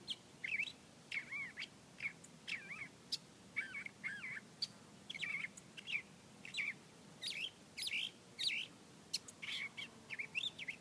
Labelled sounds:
California Thrasher (Toxostoma redivivum)
- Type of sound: song